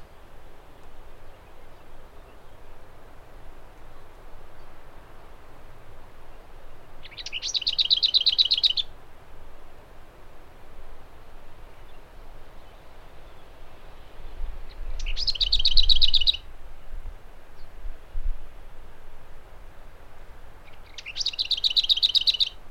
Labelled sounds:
Lesser Whitethroat (Curruca curruca)